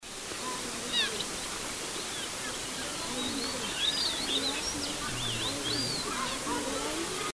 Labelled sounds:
Black-throated Munia (Lonchura kelaarti)
- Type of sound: call
- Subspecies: jerdoni
- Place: Dandeli, Uttara Kannada, Karnataka, India
- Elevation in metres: 460
- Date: 2014-05-06 10:00